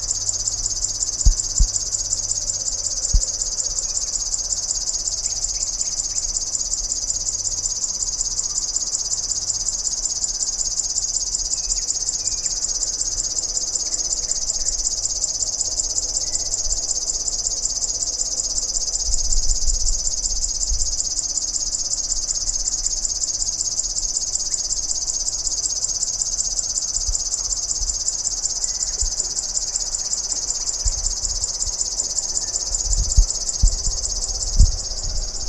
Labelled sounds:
River Warbler (Locustella fluviatilis)
- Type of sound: song